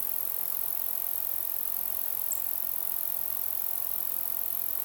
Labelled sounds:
Song Thrush (Turdus philomelos)
- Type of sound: flight call, nocturnal flight call
- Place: Arrondissement de Villefranche-sur-Saône (near Arnas), Rhône, Auvergne-Rhône-Alpes, France
- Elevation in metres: 190
- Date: 2021-09-24 00:00